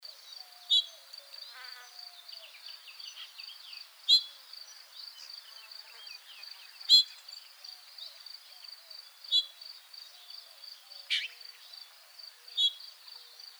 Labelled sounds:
Hooded Oriole (Icterus cucullatus)
- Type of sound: call, song
- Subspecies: nelsoni
- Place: Portal, Arizona, United States
- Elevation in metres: 1400
- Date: 2013-06-20 07:12
- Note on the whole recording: one-year-old male giving three types of call then singing appropriative song with apparent copying (e.g., Cassin's Kingbird?), although I am never sure I am sure what is being copied